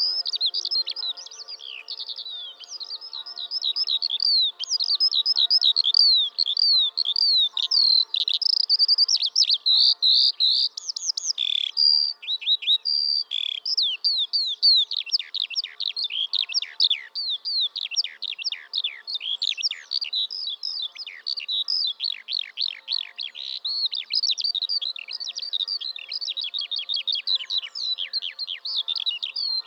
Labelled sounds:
Eurasian Skylark (Alauda arvensis)
- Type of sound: song